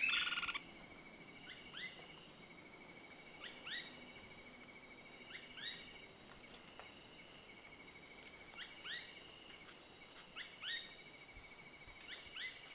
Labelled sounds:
Azara's Spinetail (Synallaxis azarae)
- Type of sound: song